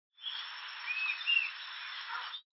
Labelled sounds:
Yellow-crowned Tyrannulet (Tyrannulus elatus)
- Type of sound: song
- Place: Reserva Natural la Lucia, Vereda la Montaña, el Totumo, Ibagué, Tolima, Colombia
- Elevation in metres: 1300
- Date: 2017-07-13 09:33